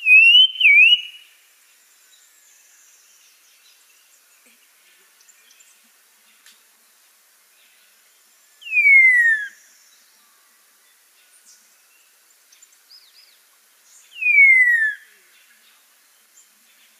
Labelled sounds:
Black-winged Saltator (Saltator atripennis)
- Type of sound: song